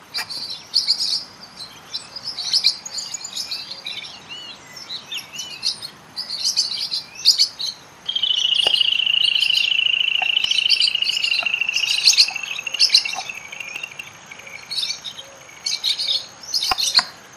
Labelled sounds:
Russet-crowned Crake (Rufirallus viridis)
- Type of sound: song
- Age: adult
- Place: Aracruz, Espirito Santo, Brazil
- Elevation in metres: 60
- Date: 2019-09-17 6:24